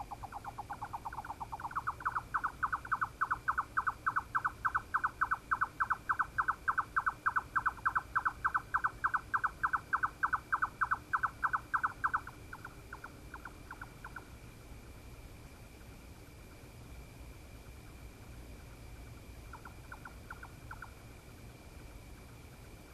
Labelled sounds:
Red-necked Nightjar (Caprimulgus ruficollis)